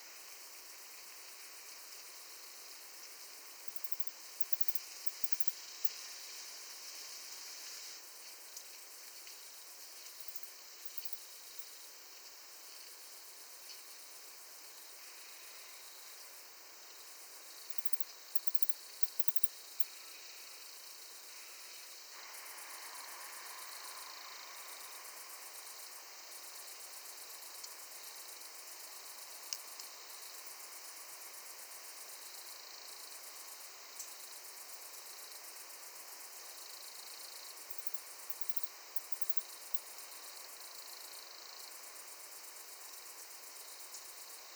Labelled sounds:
Alpine Saw Bush-cricket (Barbitistes obtusus)